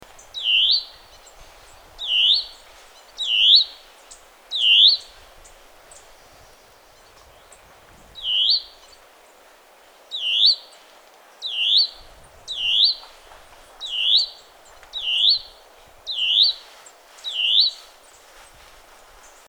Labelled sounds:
Hutton's Vireo (Vireo huttoni)
- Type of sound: call
- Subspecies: pacificus
- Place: Reserva de la Chara Pinta (Tufted Jay Preserve), Sinaloa, Mexico
- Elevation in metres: 2200
- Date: 2015-04-14 12:22